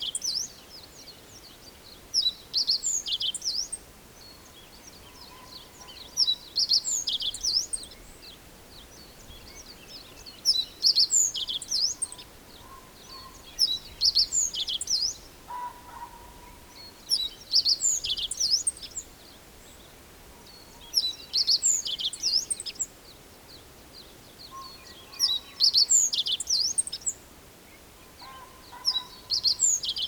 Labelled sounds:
Meadow Bunting (Emberiza cioides)